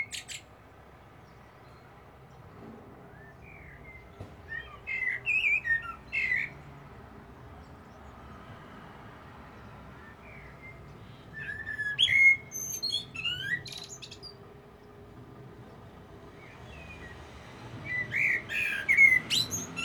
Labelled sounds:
Common Blackbird (Turdus merula)
- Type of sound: song